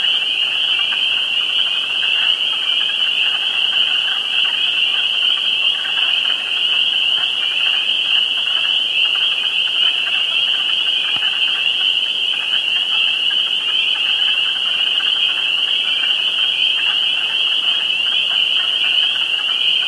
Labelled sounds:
Wood Frog (Boreorana sylvatica)
- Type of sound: advertisement call